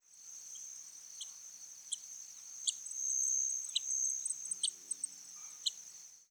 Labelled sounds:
Oriental Plover (Charadrius veredus)
- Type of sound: flight call
- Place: The Common (Dampier Creek saltmarsh), Australia
- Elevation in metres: 10
- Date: 2023-10-25 18:45
- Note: Grazed grassland. Recording amplified slightly, with some noise reduction and high pass filter to 500 Hz